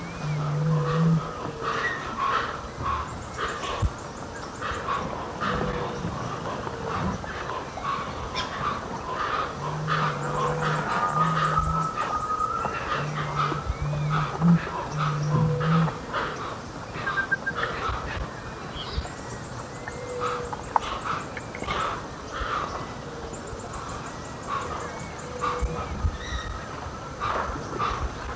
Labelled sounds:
Bare-faced Curassow (Crax fasciolata)
- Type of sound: song